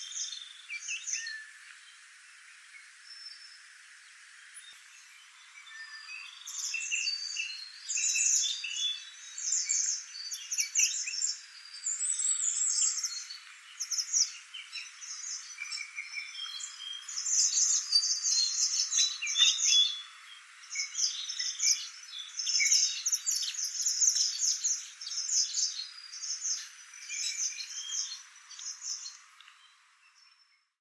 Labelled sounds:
Grey-chinned Minivet (Pericrocotus solaris)
- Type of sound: song